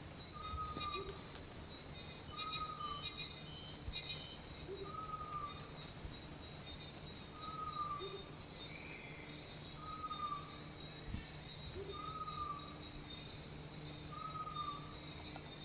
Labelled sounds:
Tawny-faced Quail (Rhynchortyx cinctus)
- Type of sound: song